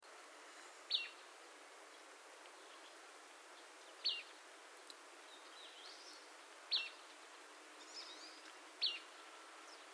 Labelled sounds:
Alder Flycatcher (Empidonax alnorum)
- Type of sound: call
- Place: Seawall, ME, United States
- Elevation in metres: 0
- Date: 2010-07-06 06:00